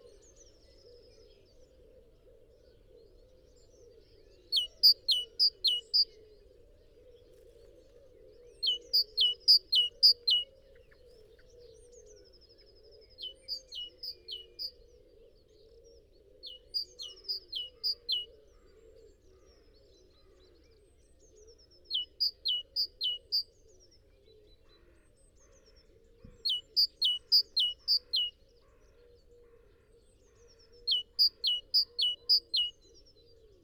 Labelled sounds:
Great Tit (Parus major)
- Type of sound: song